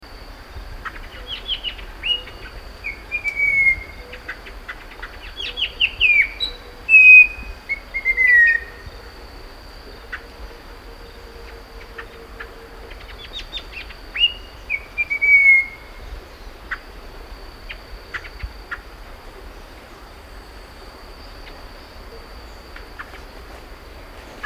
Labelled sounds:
Mountain Illadopsis (Illadopsis pyrrhoptera)
- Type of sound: Song
- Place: Bwindi NP, Uganda
- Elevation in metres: 2000
- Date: 2009-08-09 07:00